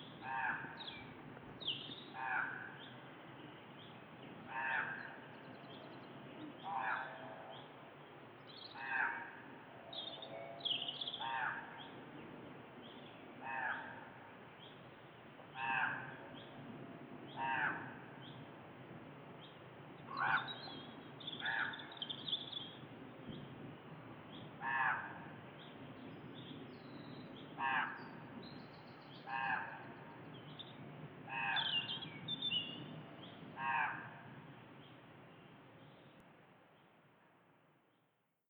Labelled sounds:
Northern Raven (Corvus corax)
- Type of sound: begging call